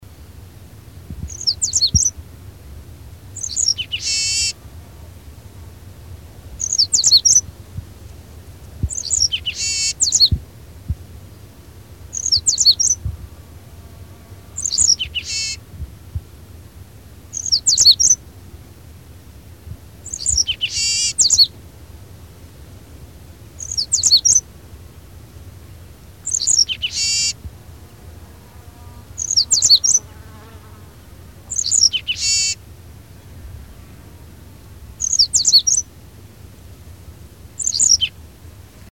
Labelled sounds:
Hellmayr's Pipit (Anthus hellmayri)
- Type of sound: song
- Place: Ribeirão do Inferno, Araxá, Minas Gerais State, Brazil
- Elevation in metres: 980
- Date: 2005-08-28 07:15